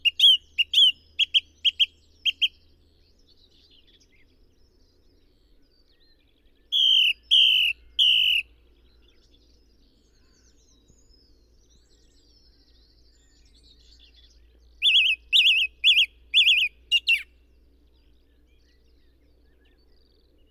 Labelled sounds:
Song Thrush (Turdus philomelos)
- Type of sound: song
- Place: Ryedale District (near Helperthorpe), North Yorkshire, England, United Kingdom
- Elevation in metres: 80
- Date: 2017-06-09 05:13